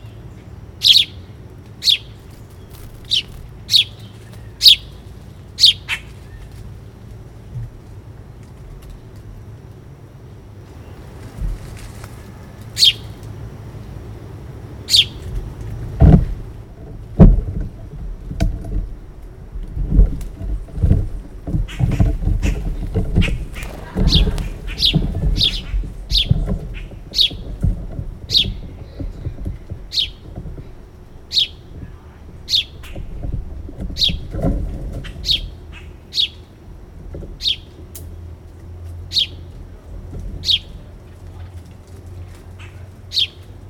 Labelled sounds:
House Sparrow (Passer domesticus)